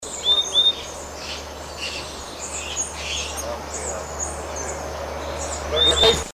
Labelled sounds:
Yellow-crowned Euphonia (Euphonia luteicapilla)
- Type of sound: song
- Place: La Tirimbina Lodge, Costa Rica
- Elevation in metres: 160
- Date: 2014-01-11 07:00